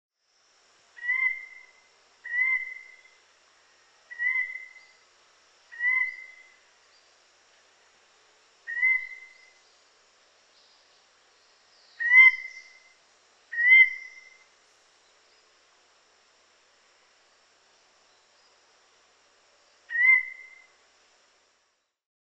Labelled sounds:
Dark-throated Oriole (Oriolus xanthonotus)
- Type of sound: call
- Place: Kawag Danum, Sabah, Borneo, Malaysia
- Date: 2017-02-16 10:00